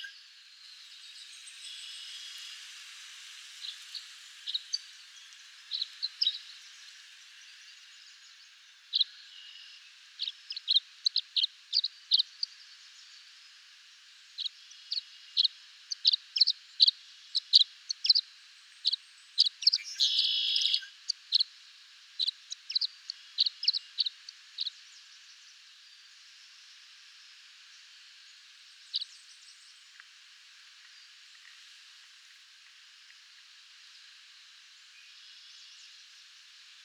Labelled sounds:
Tree Swallow (Tachycineta bicolor)